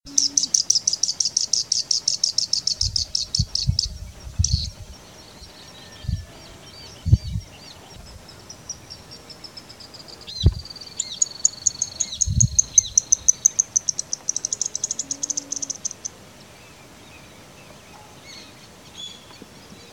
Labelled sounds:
Short-billed Canastero (Asthenes baeri)
- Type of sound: song
- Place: Colonia Lavalleja- Salto - Río Arapey Chico, Uruguay
- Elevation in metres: 90
- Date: 2017-02-02 07:00